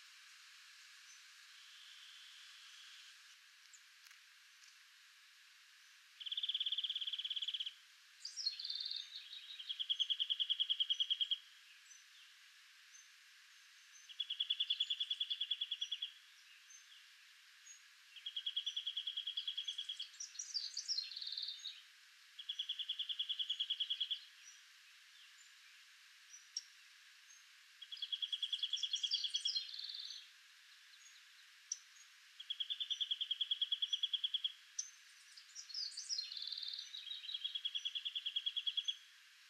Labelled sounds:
Bridled Titmouse (Baeolophus wollweberi)